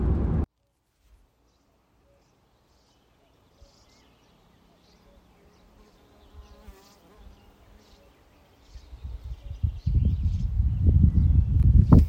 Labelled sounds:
Common Cuckoo (Cuculus canorus)
- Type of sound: call
- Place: Horten, Vestfold og Telemark, Norway
- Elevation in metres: 30
- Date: 2022-05-30 13:35
- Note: Woodland